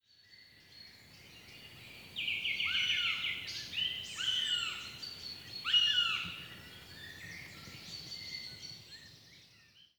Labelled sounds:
Northern Goshawk (Accipiter gentilis)
- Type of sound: call, wailing call
- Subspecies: gentilis
- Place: Naturpark Stromberg-Heuchelberg, Baden-Württemberg, Germany
- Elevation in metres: 400
- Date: 2020-05-17 06:00